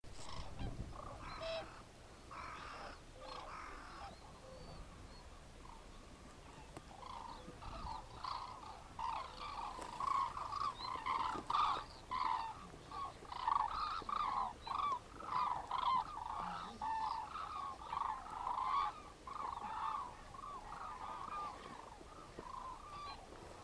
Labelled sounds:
Carrion Crow (Corvus corone)
- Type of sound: call
- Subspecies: orientalis
- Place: Arasaki Crane Center, Kagoshima Prefecture, Japan
- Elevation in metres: 0
- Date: 2019-02-03 16:00
- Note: Callinf from a post amongst the crane flock